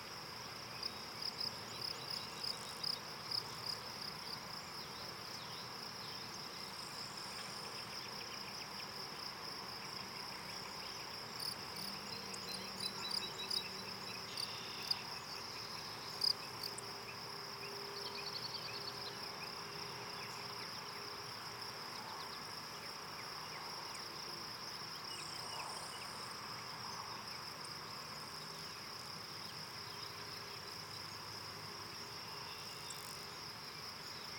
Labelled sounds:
Grasshopper Sparrow (Ammodramus savannarum)